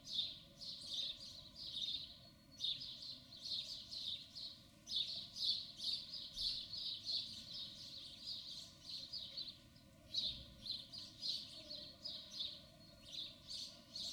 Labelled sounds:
House Sparrow (Passer domesticus)